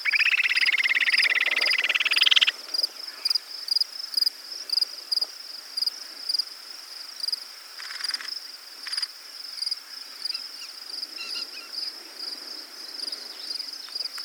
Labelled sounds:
Upland Sandpiper (Bartramia longicauda)